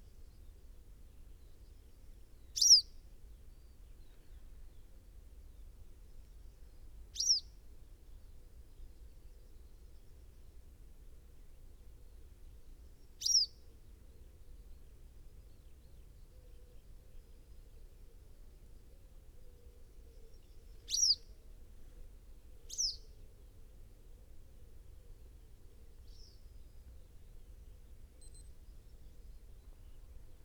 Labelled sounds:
Western Yellow Wagtail (Motacilla flava)
- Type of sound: call